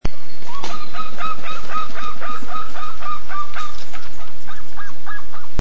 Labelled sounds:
Bearded Guan (Penelope barbata)
- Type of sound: song
- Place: Cajanuma, Podocarpus NP, Ecuador